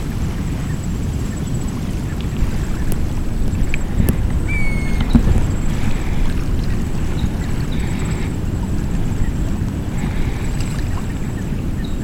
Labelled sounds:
Eastern Osprey (Pandion cristatus)
- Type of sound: call